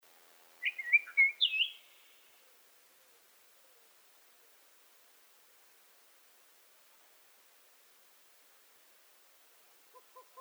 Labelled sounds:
Scott's Oriole (Icterus parisorum)
- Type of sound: song
- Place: Paradise Cemetery, Chiricahua Mountains, Cochise County, Arizona, United States
- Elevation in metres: 1600
- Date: 2012-04-01 07:43